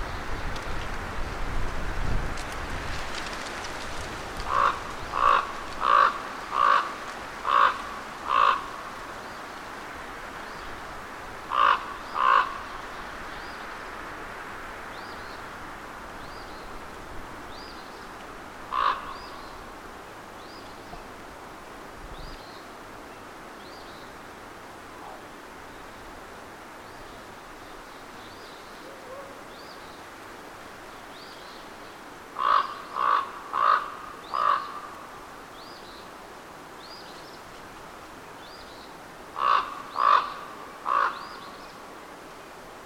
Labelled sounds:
Northern Raven (Corvus corax)
- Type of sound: call